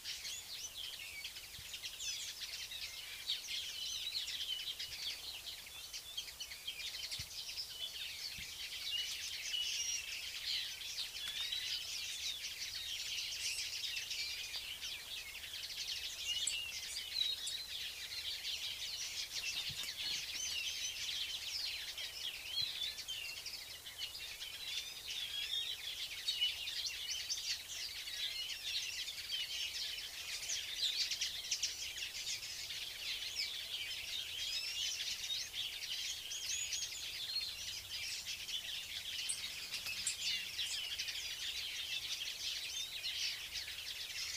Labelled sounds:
Common Linnet (Linaria cannabina)